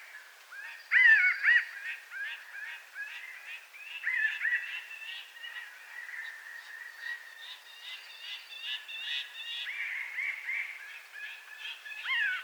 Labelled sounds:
Pinyon Jay (Gymnorhinus cyanocephalus)
- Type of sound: call